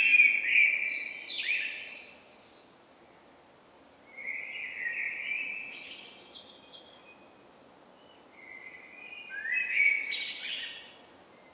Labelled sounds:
Common Blackbird (Turdus merula)